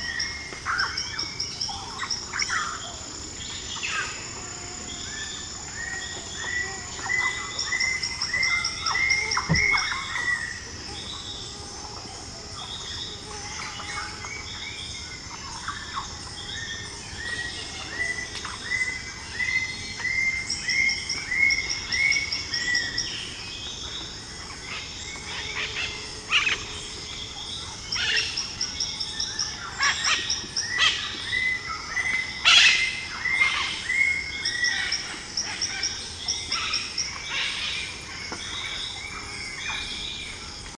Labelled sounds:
White-eyed Attila (Attila bolivianus)
- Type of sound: song